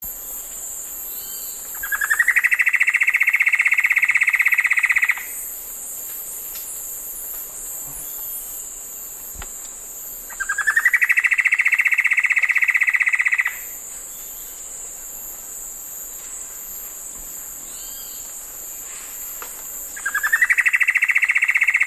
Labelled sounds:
Plumbeous Antbird (Myrmelastes hyperythrus)
- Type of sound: song
- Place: Rio Caucayà, Puerto Leguízamo, Putumayo, Colombia
- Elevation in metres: 190
- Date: 2016-01-30 10:00